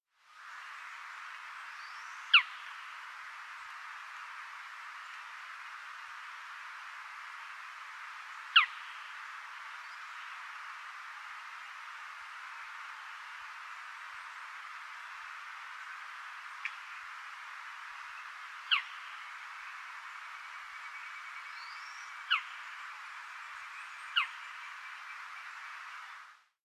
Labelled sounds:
Junin Tapaculo (Scytalopus gettyae)
- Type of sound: call
- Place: Apaya-Andamarca road, Junín, Peru
- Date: 2008-08-06 16:15
- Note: ID certainty 100%. (Archiv. tape 538 side A track 86 seq. A)